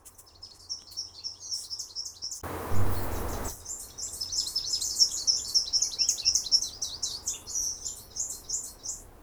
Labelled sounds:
Rufous-capped Warbler (Basileuterus rufifrons)
- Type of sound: song
- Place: La Orquídea, Comitán, Chiapas, Mexico
- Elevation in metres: 1900
- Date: 2021-08-13 07:00